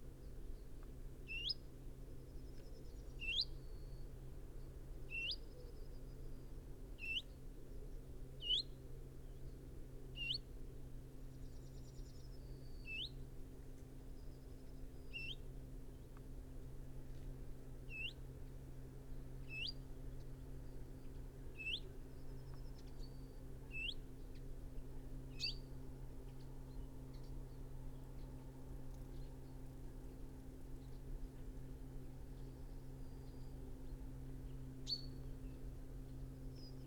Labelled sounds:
Willow Warbler (Phylloscopus trochilus)
- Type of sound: call